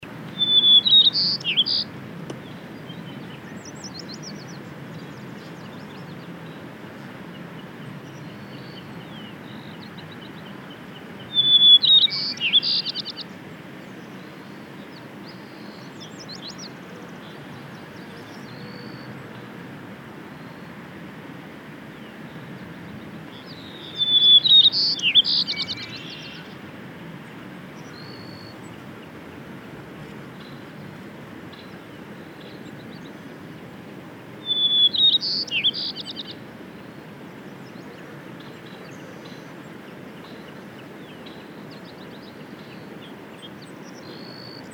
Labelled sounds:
White-crowned Sparrow (Zonotrichia leucophrys)
- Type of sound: song
- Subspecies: oriantha
- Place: CottonwoodMeadow, Elko County, Nevada, United States
- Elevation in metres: 1800
- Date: 2019-06-12 09:01